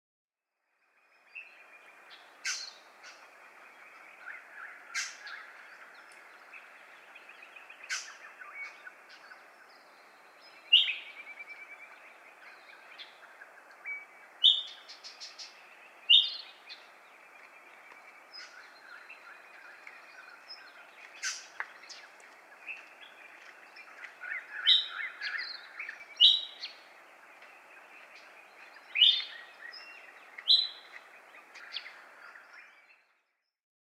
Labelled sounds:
Yellow-tufted Honeyeater (Lichenostomus melanops)
- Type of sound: call
- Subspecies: meltoni
- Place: Kings Plains National Park, New South Wales, Australia
- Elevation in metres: 850
- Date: 2013-07-07 08:00